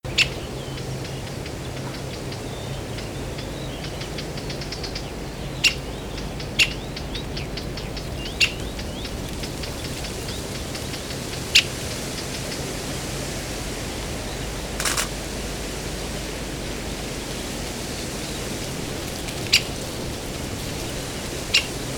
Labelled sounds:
Great Spotted Woodpecker (Dendrocopos major)
- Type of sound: call
- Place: Gedser, Gedser bird observatory and ringing station (GFU), Denmark
- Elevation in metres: 4
- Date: 2010-07-11 06:44